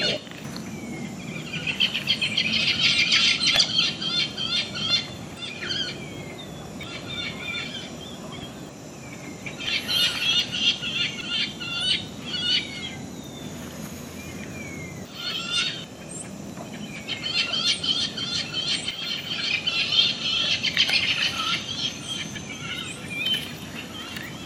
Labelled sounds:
Red-fan Parrot (Deroptyus accipitrinus)
- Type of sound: song